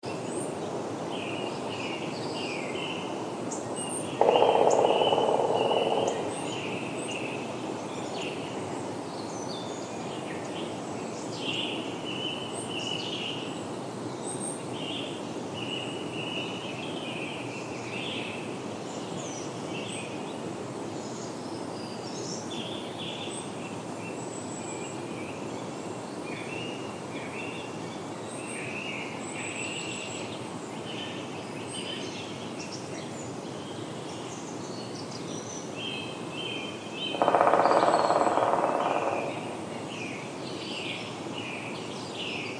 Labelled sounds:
Black Woodpecker (Dryocopus martius)
- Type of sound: drumming
- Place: Augsburg, Siebentischwald, (ObgaWe), Germany
- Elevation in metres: 500
- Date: 2013-03-22 06:30
- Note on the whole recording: In mixed forest - sound was trapped ...habi: 'Obstga.we-Wald-Süd 1'